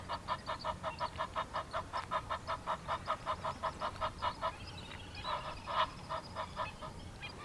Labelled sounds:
Egyptian Goose (Alopochen aegyptiaca)
- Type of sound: song
- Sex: male
- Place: Lake Nakuru National Park, Kenya
- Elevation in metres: 1800
- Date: 2016-12-24 11:00